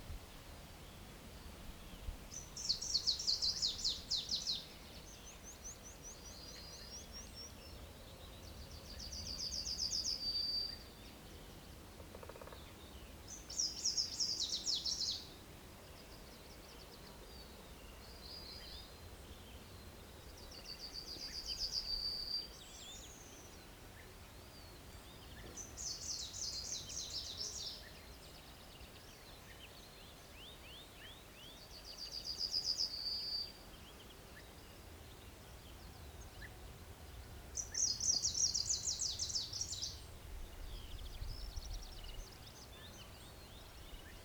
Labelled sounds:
Greenish Warbler (Phylloscopus trochiloides)
- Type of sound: song